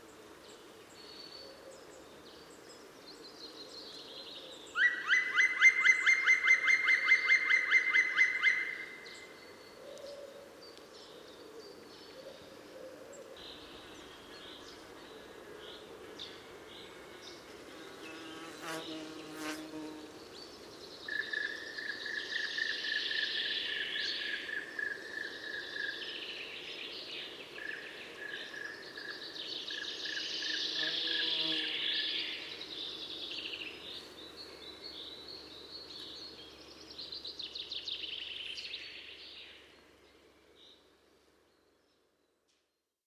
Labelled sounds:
Black Woodpecker (Dryocopus martius)